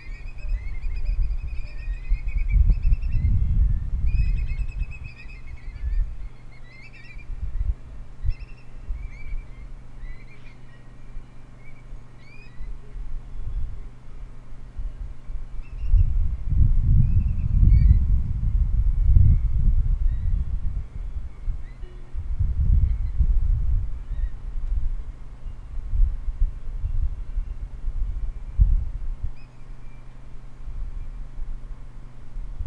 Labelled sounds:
Eurasian Whimbrel (Numenius phaeopus)
- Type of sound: flight call